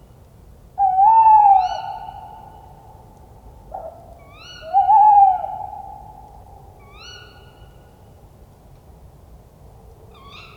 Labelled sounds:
Tawny Owl (Strix aluco)